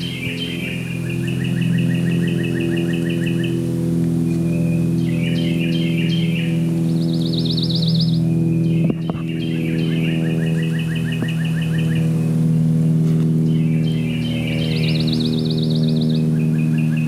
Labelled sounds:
Pine Warbler (Setophaga pinus)
- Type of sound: song